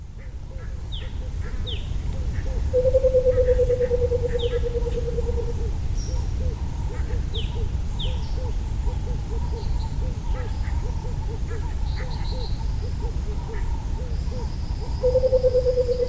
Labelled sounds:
White-browed Coucal (Centropus superciliosus)
- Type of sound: song
- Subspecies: loandae
- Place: Mosi-oa-Tunya NP, Livingstone, Southern, Zambia
- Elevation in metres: 900
- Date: 2013-03-06 06:45